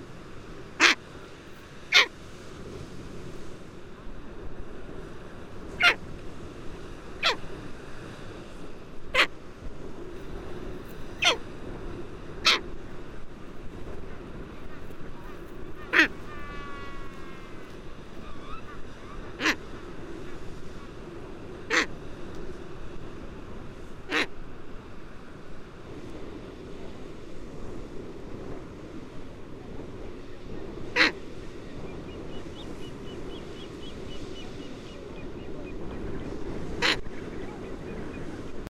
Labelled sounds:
Chilean Skua (Stercorarius chilensis)
- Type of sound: call